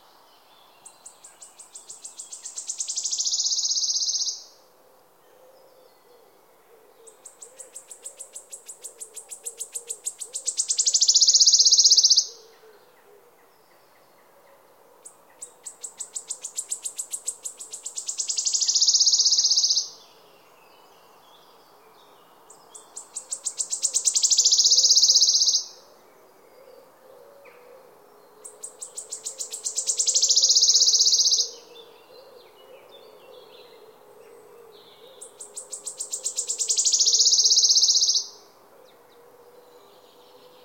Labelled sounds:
Wood Warbler (Phylloscopus sibilatrix)
- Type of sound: song